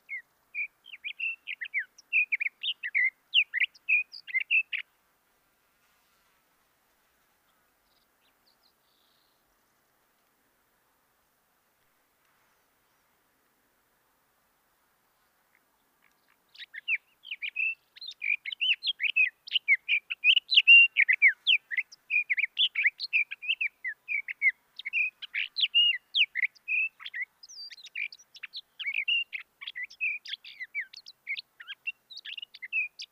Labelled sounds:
Sage Thrasher (Oreoscoptes montanus)
- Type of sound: song